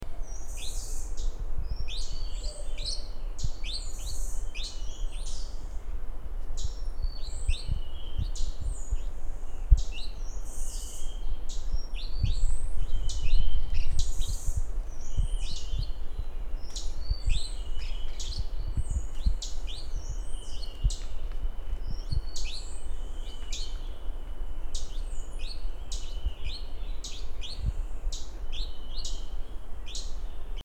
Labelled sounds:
Rusty-faced Parrot (Hapalopsittaca amazonina)
- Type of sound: call
- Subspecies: velezi
- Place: R. N. Rio Blanco, Caldas, Colombia
- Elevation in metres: 2800
- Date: 2008-02-10 17:50
- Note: Great birds! Same three birds. Perched and sometimes foraging, being slightly alarmed by the presence of a squirrel, or so was my impression